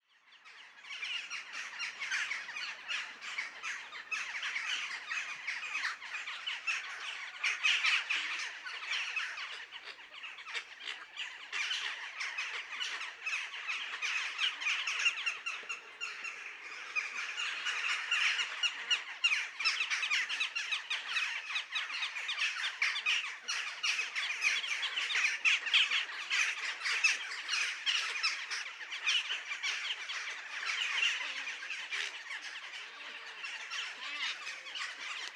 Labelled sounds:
Western Jackdaw (Coloeus monedula)
- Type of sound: call, flight call
- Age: adult
- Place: Barca de Vejer (near La Barca de Vejer), Cádiz, Andalucía, Spain
- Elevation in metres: 10
- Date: 2022-03-26 07:00
- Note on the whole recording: Birds in roost place located in a river forest. Mixed roost with Phalacrocorax carbo and Bubulcus ibis